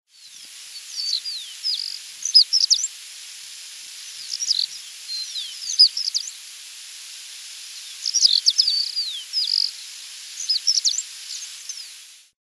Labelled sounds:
Hellmayr's Pipit (Anthus hellmayri)
- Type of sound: song
- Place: El Infiernillo, Tafi del Valle, Tucuman, Argentina
- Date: 2000-02-01